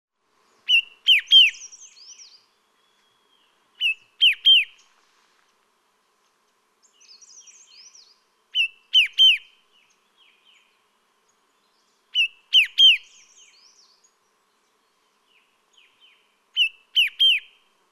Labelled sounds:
Himalayan Shrike-babbler (Pteruthius ripleyi)
- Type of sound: song
- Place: NW of Pangot, Uttarakhand, India
- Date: 2019-04-12 09:30